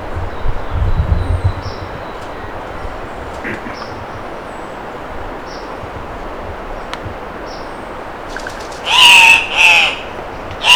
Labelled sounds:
Andean Cock-of-the-rock (Rupicola peruvianus)
- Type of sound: call